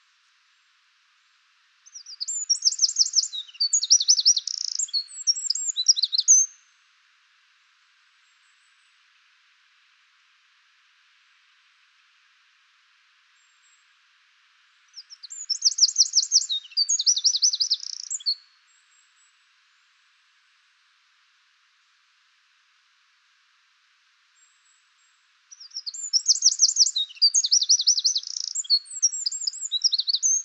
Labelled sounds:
Eurasian Wren (Troglodytes troglodytes)
- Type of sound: song